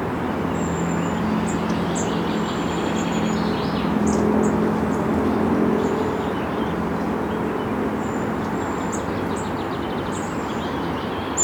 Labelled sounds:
Long-tailed Tit (Aegithalos caudatus)
- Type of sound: call